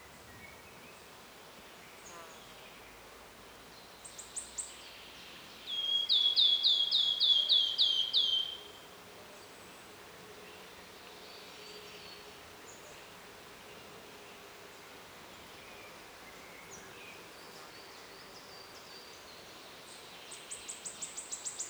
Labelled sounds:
Wood Warbler (Phylloscopus sibilatrix)
- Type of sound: song